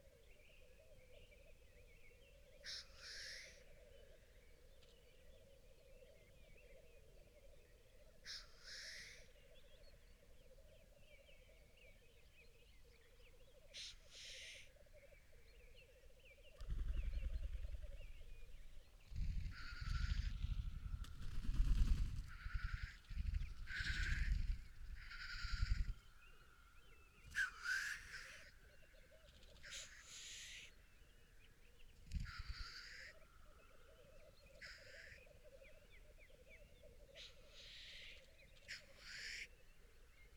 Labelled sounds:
Black Grouse (Lyrurus tetrix)